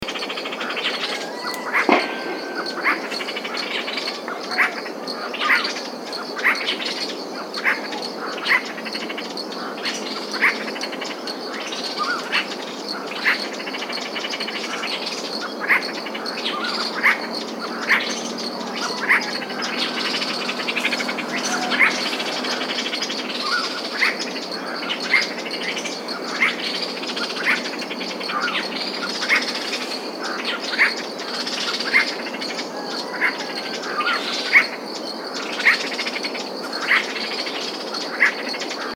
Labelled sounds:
White-hooded Babbler (Gampsorhynchus rufulus)
- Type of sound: call
- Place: Mishmi, nr Chidu (km10-12), Arunachal Pradesh, India
- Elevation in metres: 650
- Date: 2013-04-07 07:33
- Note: Small flock with other bamboo specialists. Same birds as on XC157728, XC157729